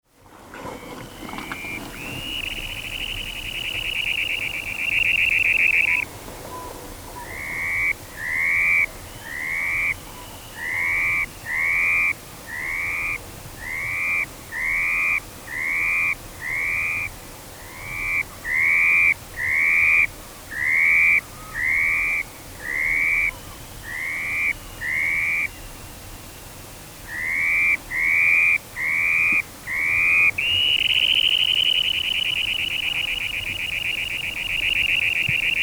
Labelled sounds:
Dunlin (Calidris alpina)
- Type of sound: in flight, song
- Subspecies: sakhalina
- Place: Russkny Kushka Spit, Anadyrsky District, Chukotka Autonomous Okrug, Russian Federation
- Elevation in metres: 10
- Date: 2017-06-11 08:00
- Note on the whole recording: Flying i large circles over breeding ground